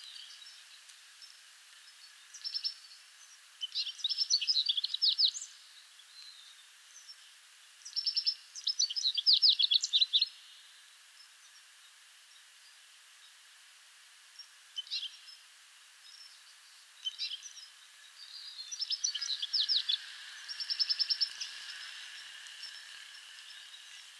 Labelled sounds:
Lawrence's Goldfinch (Spinus lawrencei)